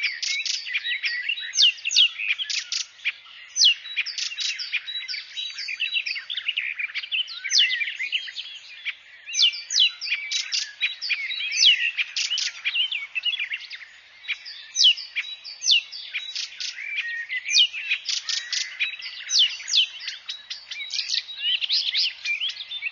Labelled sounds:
Blyth's Reed Warbler (Acrocephalus dumetorum)